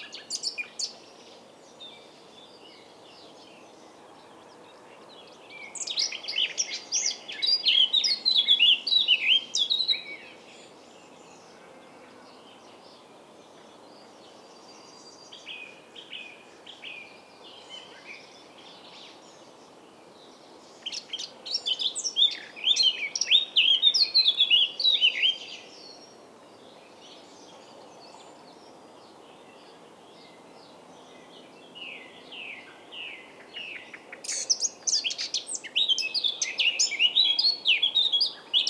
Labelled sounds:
Eurasian Blackcap (Sylvia atricapilla)
- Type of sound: song